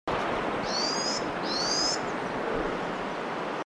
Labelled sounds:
White-banded Tyrannulet (Mecocerculus stictopterus)
- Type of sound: song
- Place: Leimebamba, Amazonas, Peru
- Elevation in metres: 2500